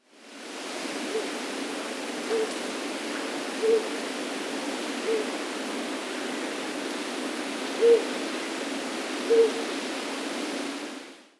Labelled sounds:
Squatter Pigeon (Geophaps scripta)
- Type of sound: call
- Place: Mount Moffatt, Maranoa Regional, Queensland, Australia
- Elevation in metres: 650
- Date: 2018-08-22 08:30